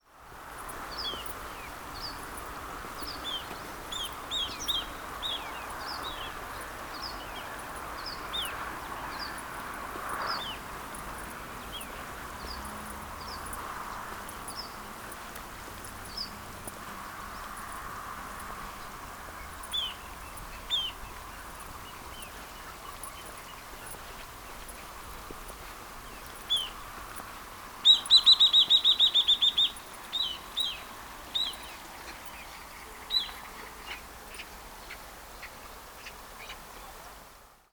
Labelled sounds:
Long-billed Plover (Charadrius placidus)
- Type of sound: alarm call, call
- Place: Daejeon, Daejeon, South Korea
- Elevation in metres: 60
- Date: 2017-05-04 15:30